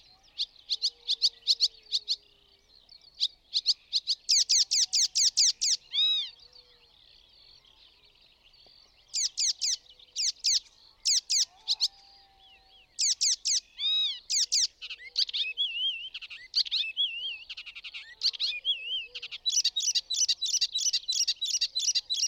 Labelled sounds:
Icterine Warbler (Hippolais icterina)
- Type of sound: song